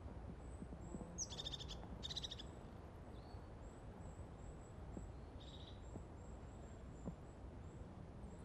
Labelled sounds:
European Crested Tit (Lophophanes cristatus)
- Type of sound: call
- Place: Lypa, Dolyns'kyi district, Ivano-Frankivsk Oblast, Ukraine
- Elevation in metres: 950
- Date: 2022-11-12 14:00